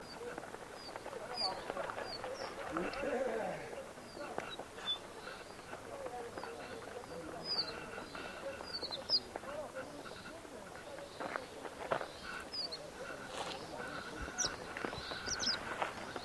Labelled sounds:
Horned Lark (Eremophila alpestris)
- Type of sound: call
- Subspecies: atlas
- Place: Oukaïmeden, Al Haouz, Marrakech-Safi, Morocco
- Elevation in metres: 2600
- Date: 2017-04-02 10:00